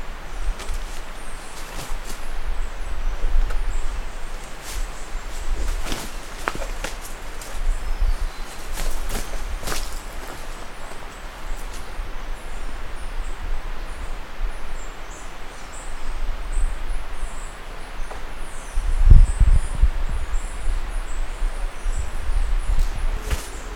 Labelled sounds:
Black Vulture (Coragyps atratus)
- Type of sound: call